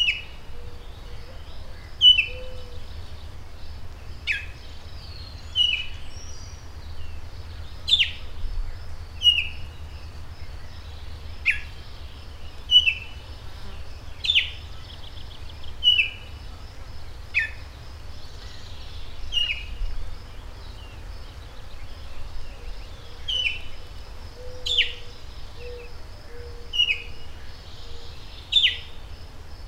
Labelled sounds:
Baltimore Oriole (Icterus galbula)
- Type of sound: call